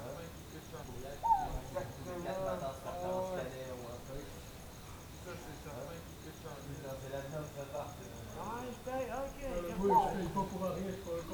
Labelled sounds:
Collared Scops Owl (Otus lettia)
- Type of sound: song
- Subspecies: lettia
- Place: Boathouse, Kep, Cambodia
- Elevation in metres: 30
- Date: 2014-01-23 21:48